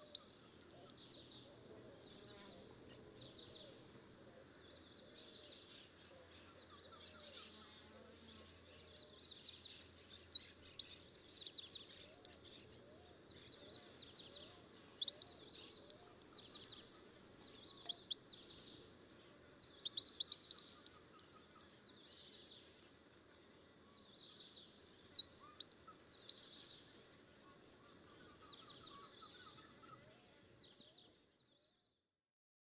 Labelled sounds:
White-naped Xenopsaris (Xenopsaris albinucha)
- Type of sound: song